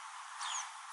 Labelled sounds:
Red-throated Pipit (Anthus cervinus)
- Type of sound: call
- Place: Westbroek, De Bilt, Utrecht, Netherlands
- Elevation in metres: 0
- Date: 2018-05-11 12:57